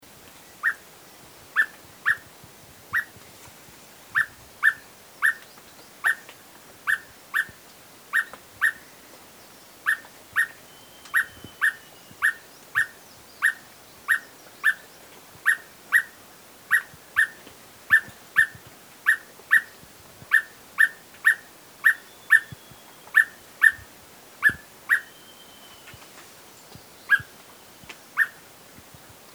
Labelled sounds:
Blackish Tapaculo (Scytalopus latrans)
- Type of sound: call
- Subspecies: latrans
- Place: RNN El Loro Orejiamarillo, Jardin, Antioquia, Colombia
- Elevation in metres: 2000
- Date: 2014-03-08 08:00